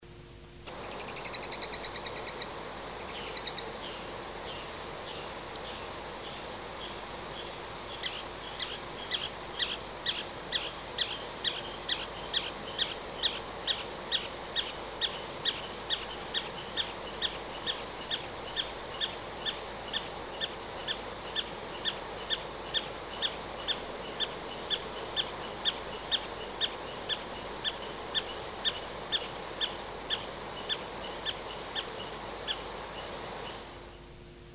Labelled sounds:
Puna Tapaculo (Scytalopus simonsi)
- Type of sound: call, song
- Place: Cusco: Abra Malaga (Polylepis woodland), Peru
- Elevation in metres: 4300
- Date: 1983-07-17